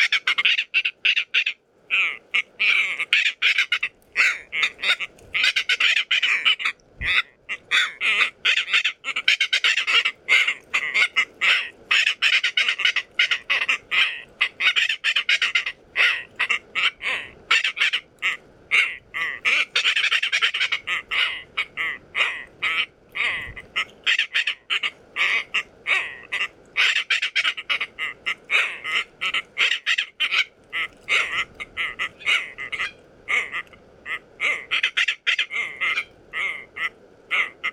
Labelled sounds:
Red-tailed Tropicbird (Phaethon rubricauda)